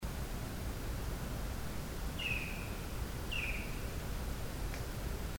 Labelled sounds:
Black-capped Kingfisher (Halcyon pileata)
- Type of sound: call
- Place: 浙江, China
- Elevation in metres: 50
- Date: 2023-05-13 22:00